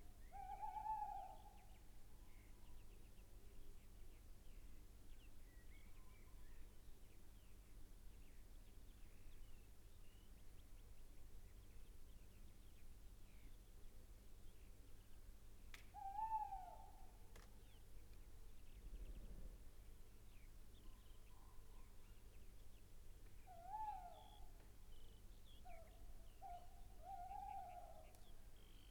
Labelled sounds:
Tawny Owl (Strix aluco)
- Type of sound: call